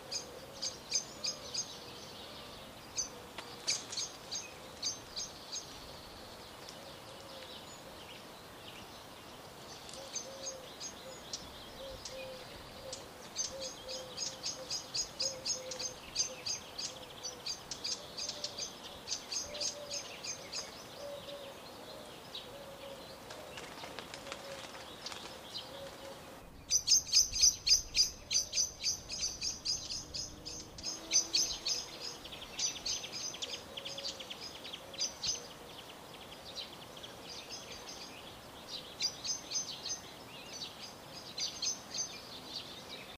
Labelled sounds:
Common Blackbird (Turdus merula)